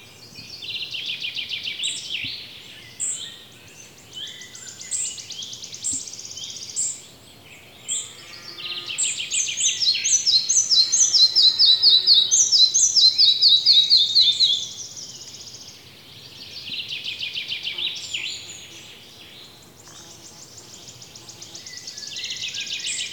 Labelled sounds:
Red-breasted Flycatcher (Ficedula parva)
- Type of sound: song